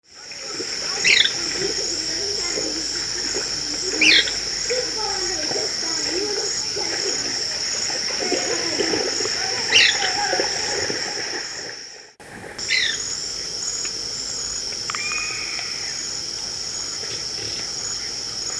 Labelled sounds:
White-bearded Manakin (Manacus manacus)
- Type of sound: call
- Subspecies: interior
- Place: Napo: Campococha area, Ecuador
- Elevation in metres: 640
- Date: 1995-09-28 09:15